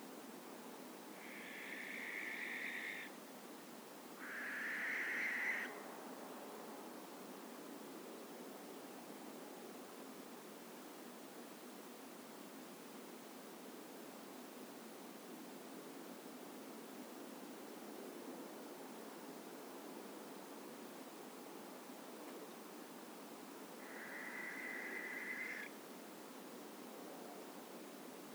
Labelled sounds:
Western Barn Owl (Tyto alba)
- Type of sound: nocturnal flight call